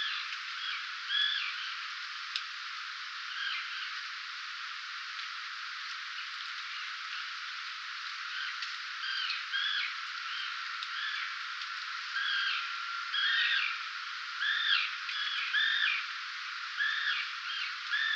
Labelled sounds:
Common Tern (Sterna hirundo)